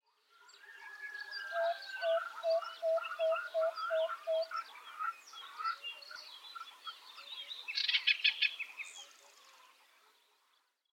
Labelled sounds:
Acacia Pied Barbet (Tricholaema leucomelas)
- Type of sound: call
- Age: adult
- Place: Ditsobotla Local Municipality (near Dupperspos), Southern DC, North West, South Africa
- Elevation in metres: 1400
- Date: 2021-10-23 05:30
- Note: Calling from scattered thorn trees. Wind noise reduced